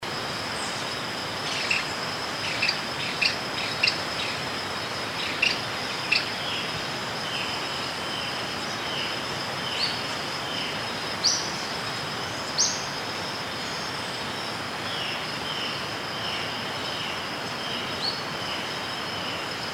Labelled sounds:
Golden-winged Tody-Flycatcher (Poecilotriccus calopterus)
- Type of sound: call
- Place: Zamora-Chinchipe: 'Cabañas Yankuam' 2 km S Las Orchideas, Nangaritza Valley, Ecuador
- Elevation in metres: 890
- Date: 2007-04-11 07:05